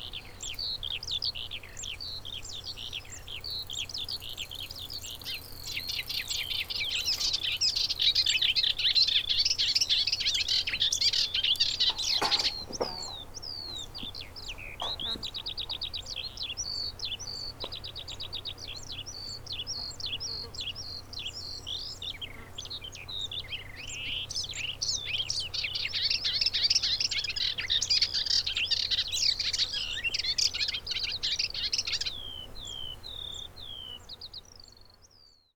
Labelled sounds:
Melodious Warbler (Hippolais polyglotta)
- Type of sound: song